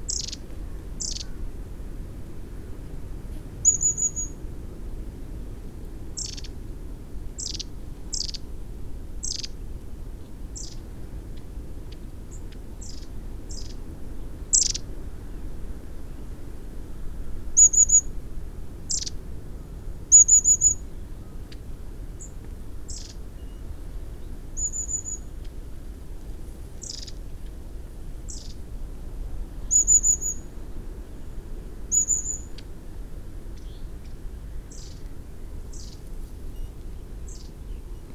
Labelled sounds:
Long-tailed Tit (Aegithalos caudatus)
- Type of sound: call